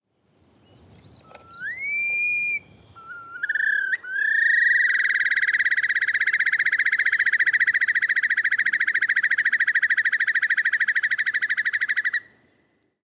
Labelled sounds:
Eurasian Whimbrel (Numenius phaeopus)
- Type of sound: song
- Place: Gransjön, Vilhelmina Municipality, Västerbotten County, Sweden
- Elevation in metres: 550
- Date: 2022-06-08 06:00